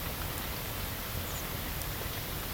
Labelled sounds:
European Crested Tit (Lophophanes cristatus)
- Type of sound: call
- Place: Sare, Pyrénées-Atlantiques, Nouvelle-Aquitaine, France
- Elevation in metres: 440
- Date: 2021-09-22 04:04